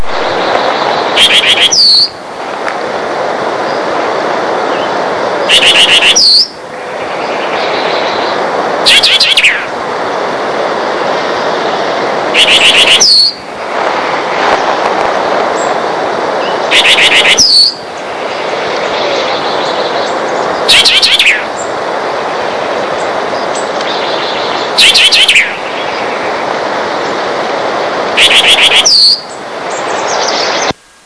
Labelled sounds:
San Andres Vireo (Vireo caribaeus)
- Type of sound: song
- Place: San Andres Island, Colombia
- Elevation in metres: 0
- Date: 2004-07-12